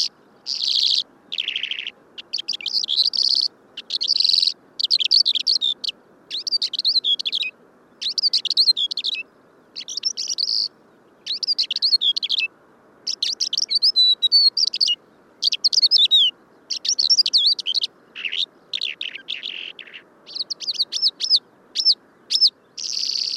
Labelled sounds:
Calandra Lark (Melanocorypha calandra)
- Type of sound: song